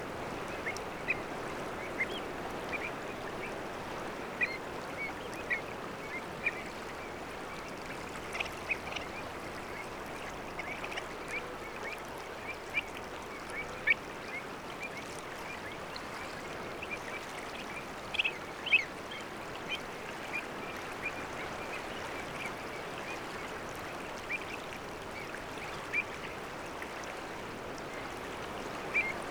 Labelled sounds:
Pied Avocet (Recurvirostra avosetta)
- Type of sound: call
- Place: Steart Marshes, Somerset, England, United Kingdom
- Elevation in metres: 10
- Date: 2020-06-07 19:22
- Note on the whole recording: Breeding Avocet colony on a windy day at Otterhampton Marsh. The track opens with some "chirp" calls followed by triplet calls at 0:08. From 1:04 we start to hear "alarm whistles". There are rhythmic calls at 4:24 which are similar to the earlier triplet calls. At 5:05 there are some high pitched calls which I think may be the "alarm pseudo trill". The track ends with some loud "chirp" calls from 5:20. Moderately edited wind below 200 Hz. A gust of wind saturated the microphone at 3m36.5 so I replaced 0.06 seconds of audio. I also removed a high pitched vehicle sound for 6 seconds from 2m16s. The names of the calls I have used are from the paper: ADRET, P. 1982. The sound signals of the adult Avocet Recurvirostra avosetta during the perinatal phase. Ibis 124:275-287